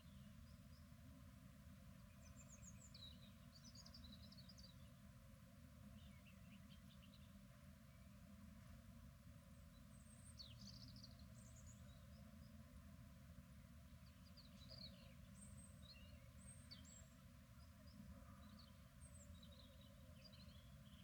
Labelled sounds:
Song Thrush (Turdus philomelos)